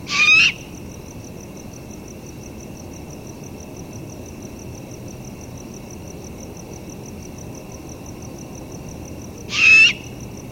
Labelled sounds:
Great Horned Owl (Bubo virginianus)
- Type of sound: begging call